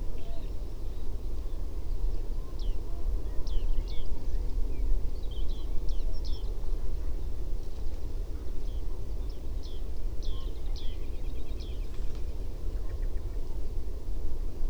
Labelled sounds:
Bearded Reedling (Panurus biarmicus)
- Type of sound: call
- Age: adult
- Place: Coddstown, Wexford, County Wexford, Ireland
- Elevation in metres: 10
- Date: 2023-03-03 18:30
- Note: Dusk calls